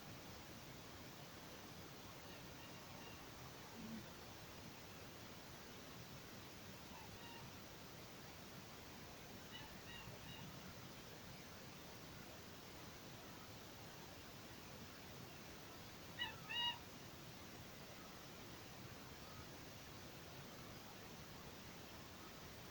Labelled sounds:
Eurasian Coot (Fulica atra)
- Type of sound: nocturnal flight call
- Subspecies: atra
- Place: Cuenca Alta del Manzanares (near Soto del Real), Madrid, Comunidad de Madrid, Spain
- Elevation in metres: 950
- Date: 2020-04-24 04:00
- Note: Grabación realizada durante la noche (NocMig) En urbanización con zonas ajardinadas y colindante con pastizales en localidad aledaña a la Sierra de Guadarrama. No se alteró el audio de forma significativa